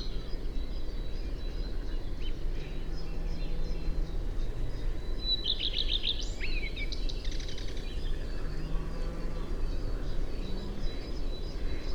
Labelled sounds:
Common Redstart (Phoenicurus phoenicurus)
- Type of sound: song